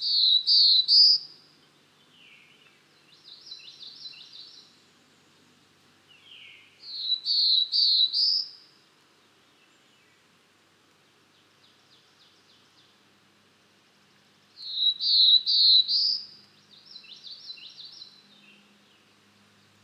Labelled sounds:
Black-throated Blue Warbler (Setophaga caerulescens)
- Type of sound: song